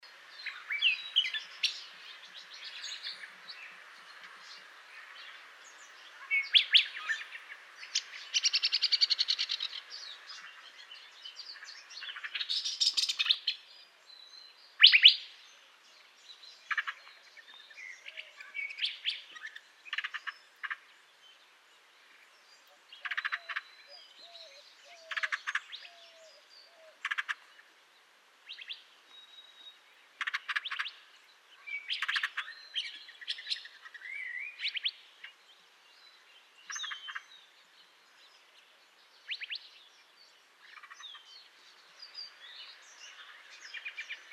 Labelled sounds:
Curve-billed Thrasher (Toxostoma curvirostre)
- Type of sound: call, churr/rattle call, song
- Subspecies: celsum
- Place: Portal, Arizona, United States
- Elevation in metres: 1400
- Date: 2014-07-29 07:15
- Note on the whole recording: Bird No 1 giving song phrases from near its nest yucca and perhaps a little antagonistic toward Birds 2 and 3, which were 180 degrees off, and giving rattles, interaction rattles (e.g. after 2:28), and calls; much position and vocalization changing among the birds